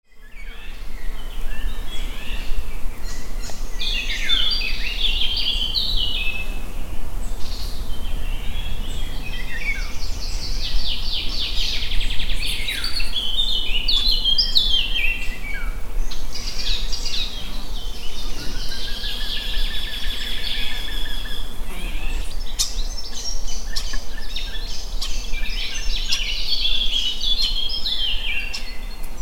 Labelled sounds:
Eurasian Golden Oriole (Oriolus oriolus)
- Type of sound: call, song
- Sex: male
- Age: adult
- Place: Municipality of Kanjiža (near Martonoš), Severnobanatski okrug, Vojvodina, Serbia
- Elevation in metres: 80
- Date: 2017-05-30 13:30
- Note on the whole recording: Basically a soundscape with as many species singing as can be heard :)